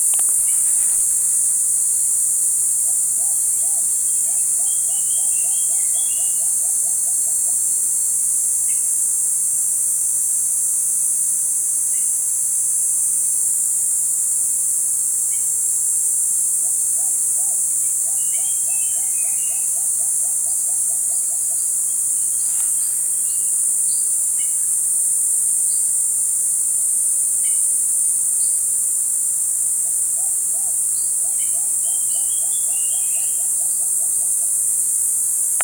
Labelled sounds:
White-eared Brown Dove (Phapitreron leucotis)
- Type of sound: call
- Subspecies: nigorum
- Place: Sibaliw Research Station Panay, Philippines
- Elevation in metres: 800
- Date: 2017-03-23 15:30